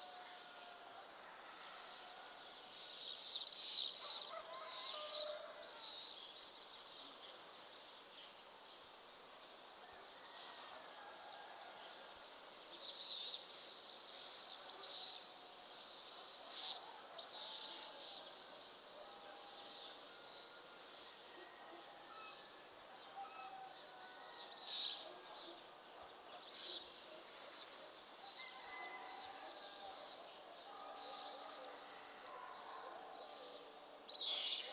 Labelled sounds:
Pallid Swift (Apus pallidus)
- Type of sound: khz